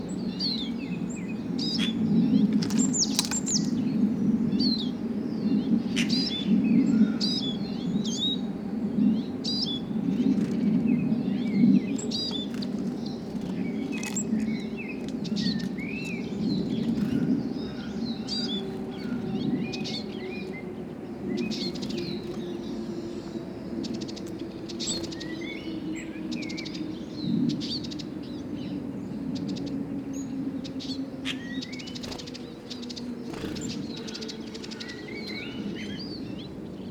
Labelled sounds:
Eurasian Siskin (Spinus spinus)
- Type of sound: alarm call, call, song
- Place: Marly-le-Roi, Yvelines, Île-de-France, France
- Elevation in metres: 130
- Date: 2018-03-17 09:00